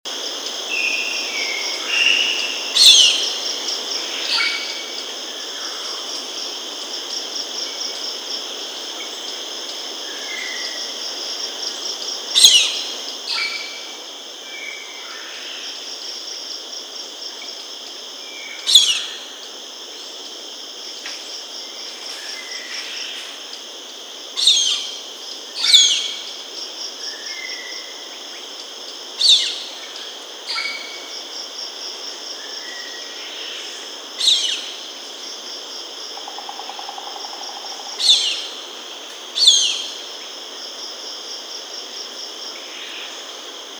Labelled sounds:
Andaman Serpent Eagle (Spilornis elgini)
- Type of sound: begging call
- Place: Chidiya Tapu (KM2), South Andaman, Andaman and Nicobar Islands, India
- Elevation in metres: 80
- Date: 2015-01-01 06:30
- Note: Same as XC213901. Immature with a pale crown calling with adult in close proximity (50m away). Perched about 30 ft up on side of road which runs through good forest. Also Freckle-breasted Woodpecker in background See XC213903